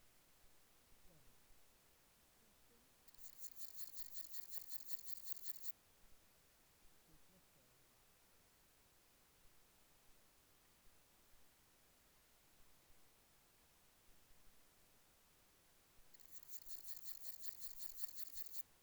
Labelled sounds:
Panaitoliko Greek Bush-cricket (Parnassiana panaetolikon)
- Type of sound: calling song